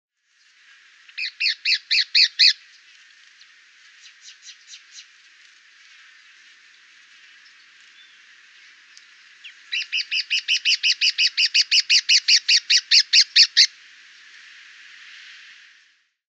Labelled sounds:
Greater Wagtail-Tyrant (Stigmatura budytoides)
- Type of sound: call
- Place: Cafayate - Cachi road, Salta, Argentina
- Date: 2013-10-14 16:00